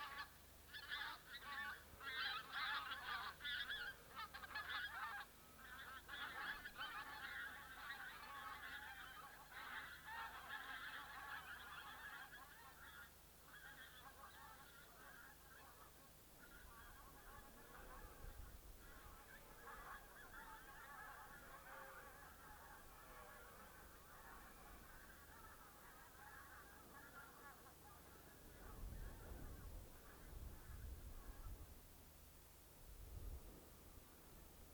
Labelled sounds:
Pink-footed Goose (Anser brachyrhynchus)
- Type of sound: nocturnal flight call